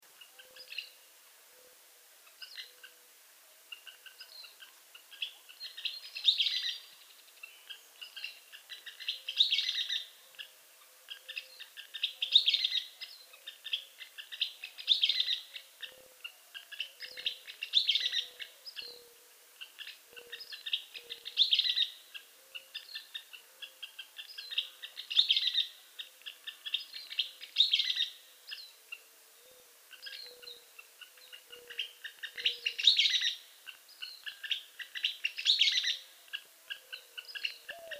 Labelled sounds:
Western Kingbird (Tyrannus verticalis)
- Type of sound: dawn song, song
- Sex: male
- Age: adult
- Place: Zona de Restauración Laguna Grande, Baja California, Mexico
- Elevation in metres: 10
- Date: 2021-05-21 05:02
- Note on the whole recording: not seen; at edge of restoration forest by canal; interval shortened at 2:00, transitioning from dawn song to day life at 0509 with interesting excited calling and day song after it had moved from the dawn song location to where I think they are nesting in a cottonwood grove of the restoration forest; nice Coyote after 0:44; different individual from the one recorded six days earlier